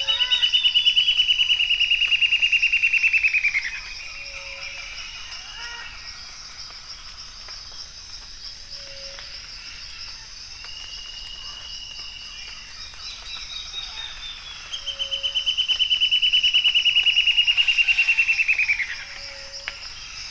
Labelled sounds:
White-browed Antbird (Myrmoborus leucophrys)
- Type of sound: song